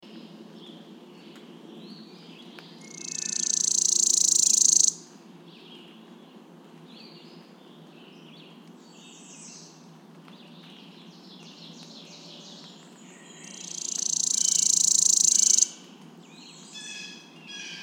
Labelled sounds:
Worm-eating Warbler (Helmitheros vermivorum)
- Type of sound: song
- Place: Skinner State Park (near Hadley), Hampshire County, Massachusetts, United States
- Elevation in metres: 280
- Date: 2019-05-31 08:30